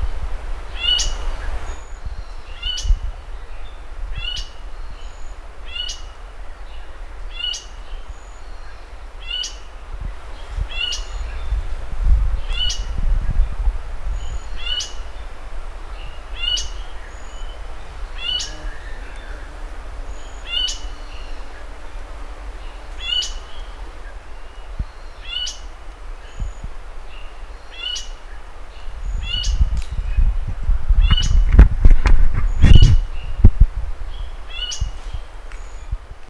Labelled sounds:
Olive Bulbul (Iole viridescens)
- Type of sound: call